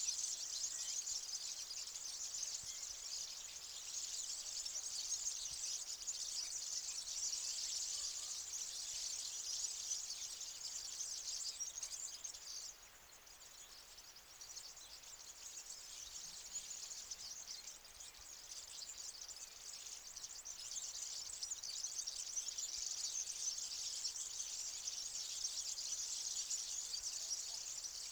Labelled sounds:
European Serin (Serinus serinus)
- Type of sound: song